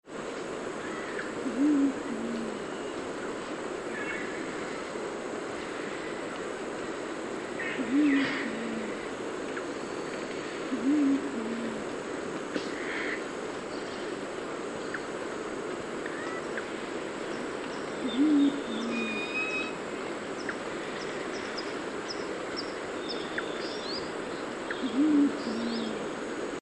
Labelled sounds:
Pinon's Imperial Pigeon (Ducula pinon)
- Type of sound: song
- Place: Batanta Island, Papua Barat, Indonesia
- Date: 2009-07-23